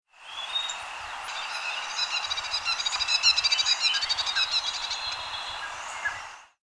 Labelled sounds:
Grass-green Tanager (Chlorornis riefferii)
- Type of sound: song
- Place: Jardin, Antioquia, Colombia
- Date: 2011-02-06 07:00